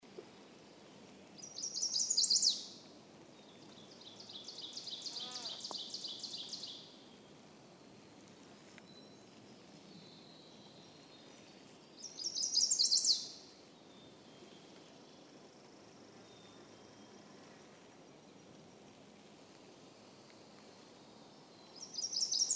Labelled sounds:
Chestnut-sided Warbler (Setophaga pensylvanica)
- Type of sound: song
- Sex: male
- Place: Hector (near Burdett), Schuyler County, New York, United States
- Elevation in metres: 500
- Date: 2020-05-22 12:00